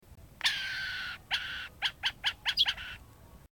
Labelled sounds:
Burrowing Owl (Athene cunicularia)
- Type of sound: song
- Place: Gravado no Olho Dagua Mago-Pão de Açúcar-Alagoas-Brasil, Brazil
- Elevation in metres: 500
- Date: 2012-06-13 06:00